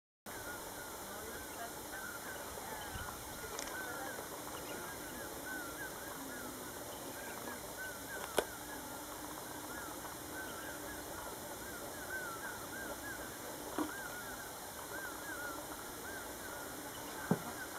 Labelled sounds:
Common Poorwill (Phalaenoptilus nuttallii)
- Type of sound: call
- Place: García, García, Nuevo León, Mexico
- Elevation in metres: 850
- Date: 2017-06-25 06:30